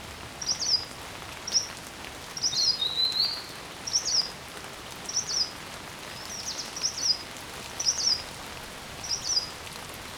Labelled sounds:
Davison's Leaf Warbler (Phylloscopus intensior)
- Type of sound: call